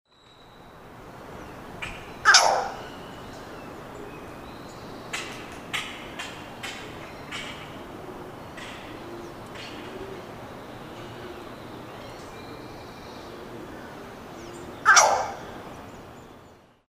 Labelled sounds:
Green Heron (Butorides virescens)
- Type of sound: call
- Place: San José, UCR campus, Costa Rica
- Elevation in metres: 1200